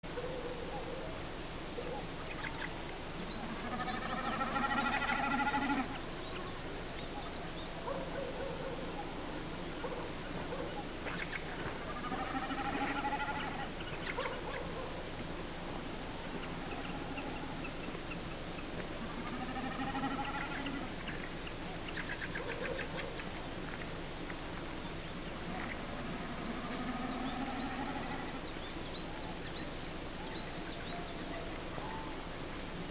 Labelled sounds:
Common Snipe (Gallinago gallinago)
- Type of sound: song
- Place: Khonuu, Momskiy Natsional'nyy Ulus, Respublika Sakha (Yakutiya), Russian Federation
- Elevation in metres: 200
- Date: 2021-06-08 05:00